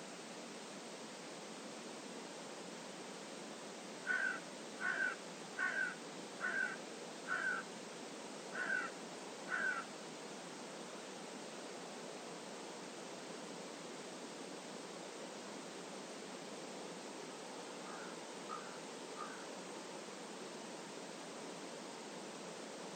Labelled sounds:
Carrion Crow (Corvus corone)
- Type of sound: call